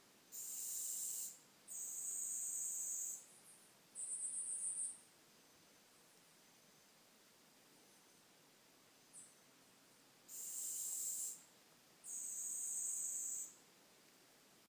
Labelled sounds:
Greater Antillean Bullfinch (Melopyrrha violacea)
- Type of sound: song
- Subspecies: ruficollis
- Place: Westmoreland Parish, Jamaica
- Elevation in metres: 500
- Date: 2013-01-11 13:00